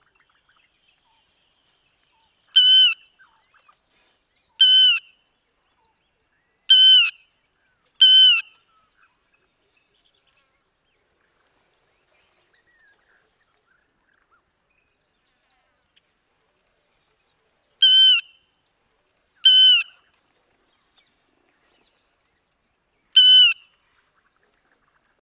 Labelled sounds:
Yellow-wattled Lapwing (Vanellus malabaricus)
- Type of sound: call